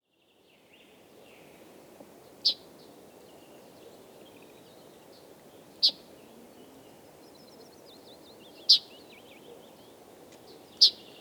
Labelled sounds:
Yellowhammer (Emberiza citrinella)
- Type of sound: call
- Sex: male
- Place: Gmina Wyry (near Wyry), mikołowski, śląskie, Poland
- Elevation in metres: 260
- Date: 2021-04-26 19:43
- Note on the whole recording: The same bird as XC642909. Coniferous forest, ME 66, Tascam DR-100 MK III